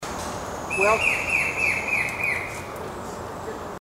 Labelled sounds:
Cocoa Woodcreeper (Xiphorhynchus susurrans)
- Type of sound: song
- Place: Parque Metropolitano, Panama City, Panama
- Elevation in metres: 15
- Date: 2009-01-16
- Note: Not 100% sure on this one, possible antbird/antshrike. I recorded a longer song shortly after this but not sure it's from the same bird